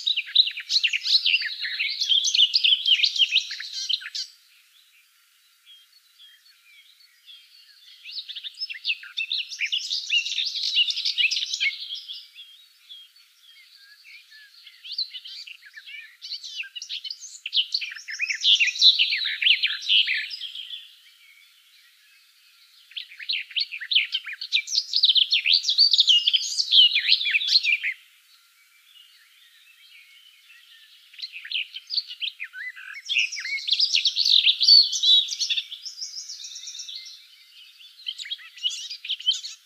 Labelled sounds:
Garden Warbler (Sylvia borin)
- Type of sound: song